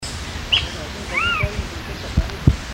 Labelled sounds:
Squirrel Cuckoo (Piaya cayana)
- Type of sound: song
- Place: Laguna de Pedro Palo, Tena, Cundinamarca, Colombia
- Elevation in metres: 2150
- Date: 2000-04-15 09:00